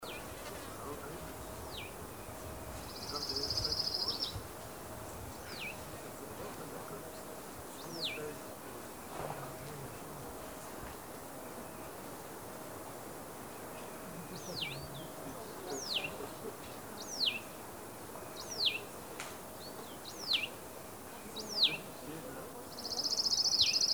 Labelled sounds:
Colima Warbler (Leiothlypis crissalis)
- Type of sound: song
- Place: Laguna Meadows trail, Chisos Mts, Brewster Co., TX, United States
- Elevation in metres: 1965
- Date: 2007-04-25 11:20
- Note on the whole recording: Natural song of second male from top of dead pine